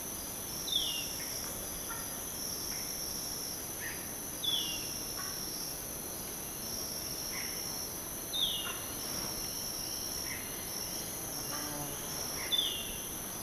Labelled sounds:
Golden-faced Tyrannulet (Zimmerius chrysops)
- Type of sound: song
- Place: Rio Bigal Biological Reserve, Orellana, Ecuador
- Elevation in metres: 950
- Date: 2021-09-18 9:00